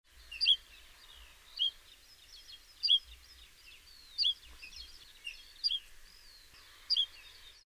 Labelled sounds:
Ortolan Bunting (Emberiza hortulana)
- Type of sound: call
- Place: Gmina Somianka (near Celinowo), Wyszków County, Masovian Voivodeship, Poland
- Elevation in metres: 110
- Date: 2014-06-08 16:00